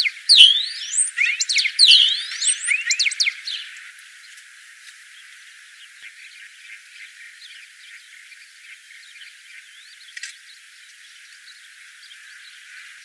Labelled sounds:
Spotless Starling (Sturnus unicolor)